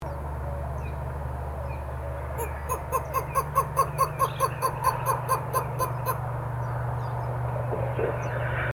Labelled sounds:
Greater Roadrunner (Geococcyx californianus)
- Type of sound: call
- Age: adult
- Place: Yuma East Wetlands, Yuma, Arizona, United States
- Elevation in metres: 40
- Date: 2023-05-17 06:00
- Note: About 5m away in cottonwood/mesquite dominated restoration area